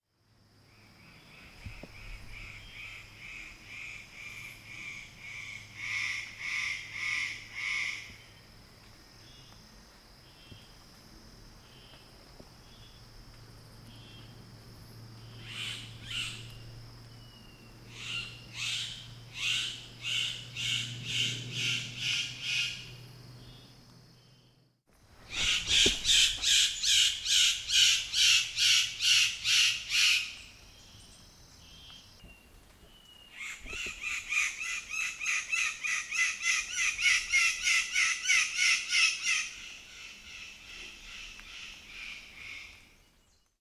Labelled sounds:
Greater Lophorina (Lophorina superba)
- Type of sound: song
- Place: Rondon Ridge, Mount Hagen, Dei District, Western Highlands Province, Papua New Guinea
- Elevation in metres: 1600
- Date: 2017-08-10 17:00
- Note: Not seen whilst calling but at least two birds seen in same area six hours earlier